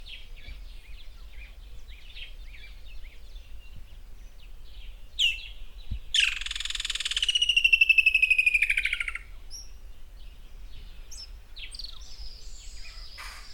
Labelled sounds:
Woodland Kingfisher (Halcyon senegalensis)
- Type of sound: song
- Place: Kruger NP, Satara Camp, South Africa
- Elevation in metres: 260
- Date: 2023-11-26 06:00